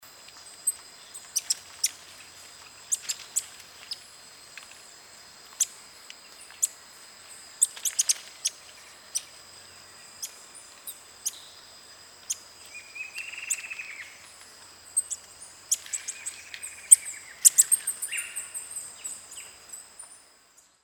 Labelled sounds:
Red-necked Tanager (Tangara cyanocephala)
- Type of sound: call
- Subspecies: cyanocephala
- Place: Paratí. Patrimônio, Brazil
- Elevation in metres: 50
- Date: 2003-11-10 08:30
- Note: Humid forest on hillside. Pair in fruiting tree